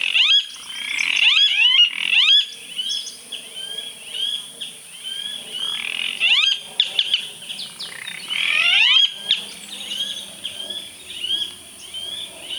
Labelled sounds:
Blackish Rail (Pardirallus nigricans)
- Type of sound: call